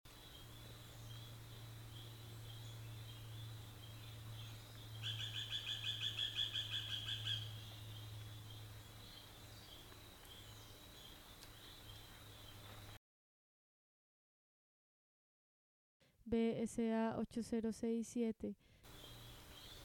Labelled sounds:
Golden-olive Woodpecker (Colaptes rubiginosus)